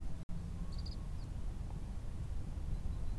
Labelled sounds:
Temminck's Stint (Calidris temminckii)
- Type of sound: flight call
- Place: Oder-Spree (near Spreenhagen), BrandenburgCalidris temminckii), Germany
- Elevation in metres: 40
- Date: 2014-08-10 07:56